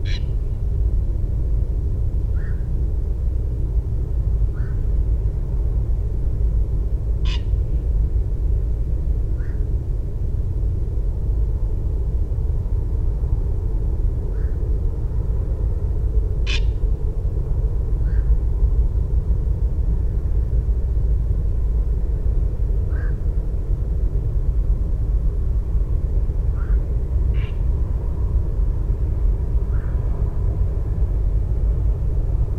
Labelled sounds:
Purple Heron (Ardea purpurea)
- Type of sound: nocturnal flight call